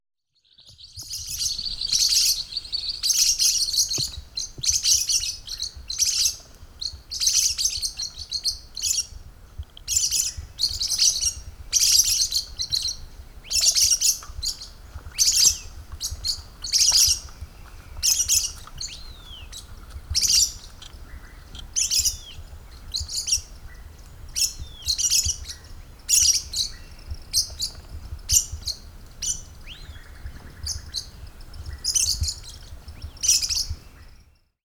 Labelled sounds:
Cobalt-rumped Parrotlet (Forpus xanthopterygius)
- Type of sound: call
- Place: Alto Ribeira State Park (PETAR - Núcleo Santana), São Paulo State, Brazil
- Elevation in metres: 550
- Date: 2023-06-20 16:04
- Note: Unfiltered natural calls of 5 birds feeding at 3m (10ft) from microphone